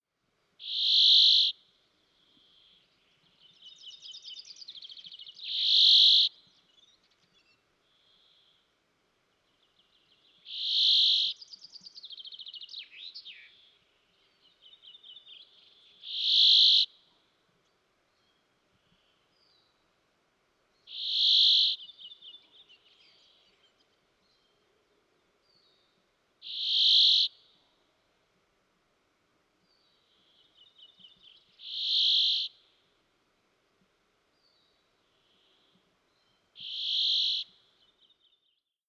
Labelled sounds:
Brambling (Fringilla montifringilla)
- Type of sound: song
- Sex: male
- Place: Västermark, Umeå, Västerbottens län, Sweden
- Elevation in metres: 220
- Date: 2021-05-24 13:30